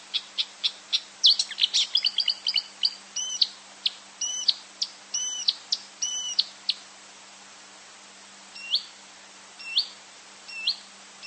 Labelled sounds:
Marsh Warbler (Acrocephalus palustris)
- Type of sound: song